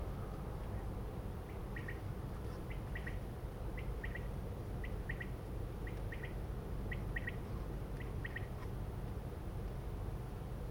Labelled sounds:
Common Quail (Coturnix coturnix)
- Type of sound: nocturnal flight call
- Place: Bodegraven, Bodegraven-Reeuwijk, Zuid-Holland, Netherlands
- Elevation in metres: 0
- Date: 2020-07-17 1:05